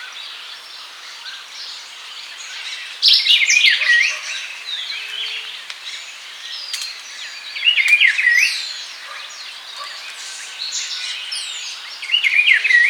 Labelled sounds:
Rufous-browed Peppershrike (Cyclarhis gujanensis)
- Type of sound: song